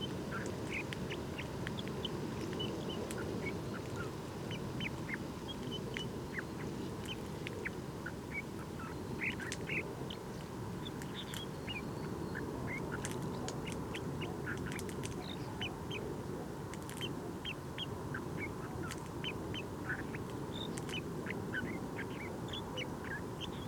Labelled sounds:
Parrot Crossbill (Loxia pytyopsittacus)